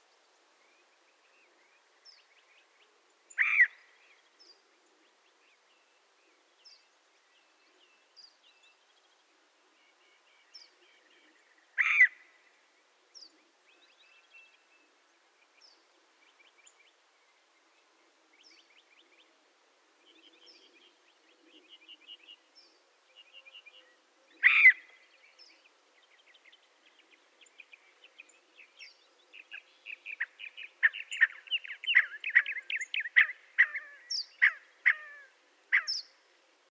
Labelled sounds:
Scaled Quail (Callipepla squamata)